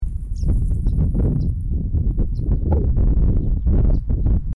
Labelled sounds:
Blyth's Pipit (Anthus godlewskii)
- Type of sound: flight call
- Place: Yeşilova, Paphos, Cyprus
- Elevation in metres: 10
- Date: 2018-03-27 16:00
- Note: This constituted the third record for Cyprus, originally identified as Richard's Pipit. Identification clinched by this recording